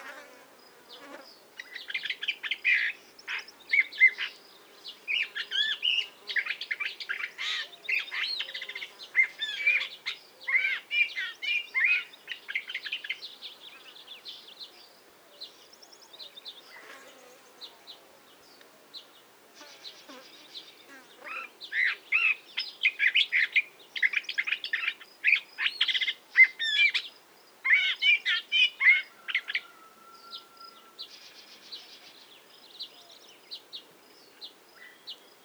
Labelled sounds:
Crissal Thrasher (Toxostoma crissale)
- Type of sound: song